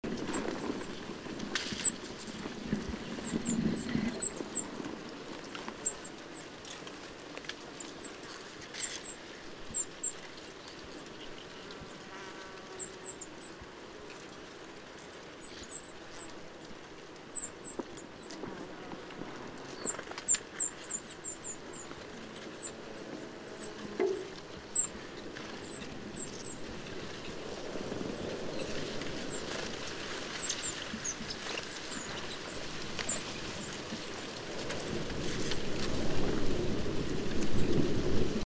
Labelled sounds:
Pardusco (Nephelornis oneilli)
- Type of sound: call
- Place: Santa Barbara, Sector San Martin, PN Yanachaga-Chemillen, Pasco, Peru
- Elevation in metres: 3450
- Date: 2010-08-18 11:02
- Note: 3 birds feeding in shrub/dwarf forest at edge of jalca. Recorded on a CORBIDI expedition